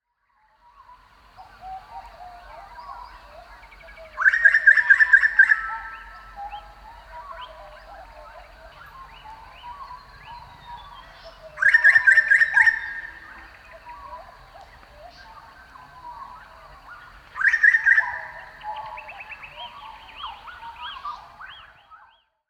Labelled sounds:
Black-backed Butcherbird (Cracticus mentalis)
- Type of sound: call
- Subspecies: kempi
- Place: Artemis Station, Queensland, Australia
- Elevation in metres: 110
- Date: 2018-08-28 07:00